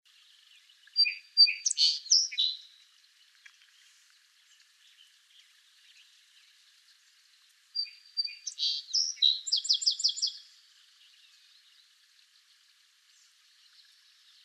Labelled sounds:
Song Sparrow (Melospiza melodia)
- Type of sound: song
- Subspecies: montana
- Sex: male
- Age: adult
- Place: Lower Penstemon CG, South Hills, Idaho, United States
- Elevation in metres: 1900
- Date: 2018-06-13 15:42
- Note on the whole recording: individual no 2 recorded on this date